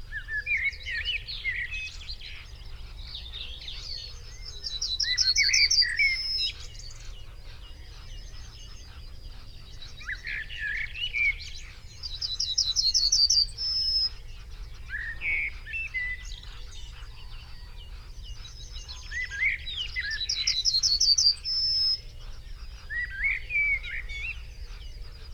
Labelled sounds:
Yellowhammer (Emberiza citrinella)
- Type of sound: song